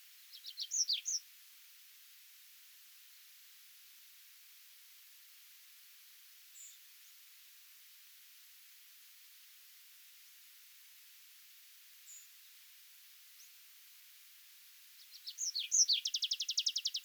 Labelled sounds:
Tree Pipit (Anthus trivialis)